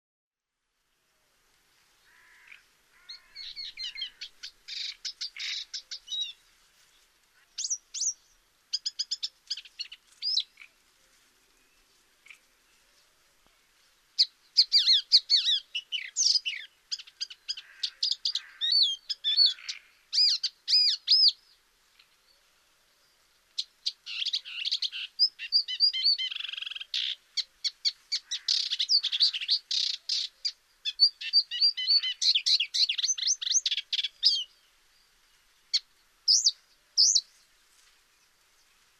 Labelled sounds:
Paddyfield Warbler (Acrocephalus agricola)
- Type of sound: song
- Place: Korghalzyn, Kazakhstan
- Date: 2023-05-29 06:00